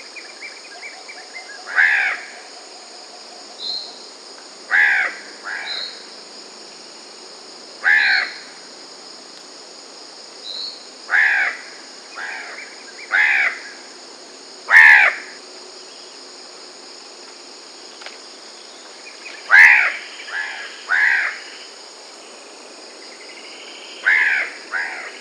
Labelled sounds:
Small Crow (Corvus samarensis)
- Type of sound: call